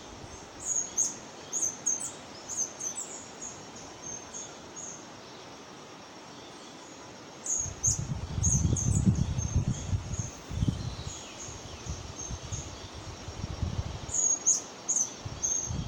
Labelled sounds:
Rufous-tailed Hummingbird (Amazilia tzacatl)
- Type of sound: dawn song